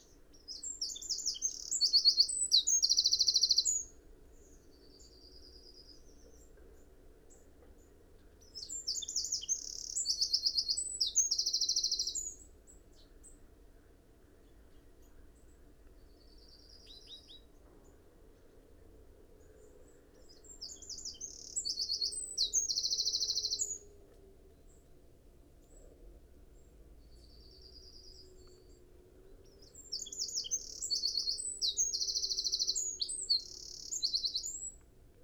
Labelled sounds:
Eurasian Wren (Troglodytes troglodytes)
- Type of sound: song